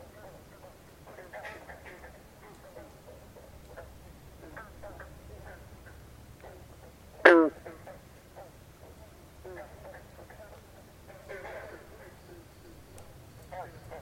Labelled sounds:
Bronze Frog (Aquarana clamitans)
- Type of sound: advertisement call